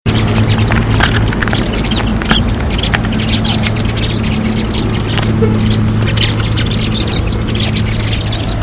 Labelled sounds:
Saffron Finch (Sicalis flaveola)
- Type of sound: song
- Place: Viçosa, Minas Gerais, Brazil
- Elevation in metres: 800
- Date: 2011-06-17 17:00